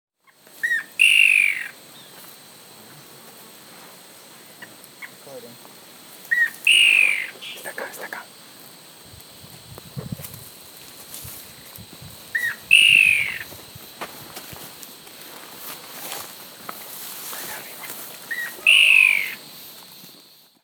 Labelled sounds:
Riparian Antbird (Cercomacroides fuscicauda)
- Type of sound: song
- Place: Puerto Asís, Putumayo, Colombia
- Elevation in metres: 260
- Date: 2018-11-28 10:30